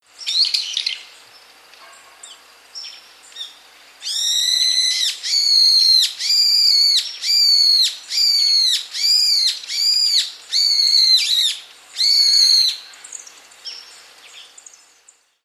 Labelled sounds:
Brown-eared Bulbul (Hypsipetes amaurotis)
- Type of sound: call, subsong
- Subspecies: amaurotis
- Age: juvenile
- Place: Seocheon, Chungcheongnam-do, South Korea
- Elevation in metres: 10
- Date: 2019-11-01 08:30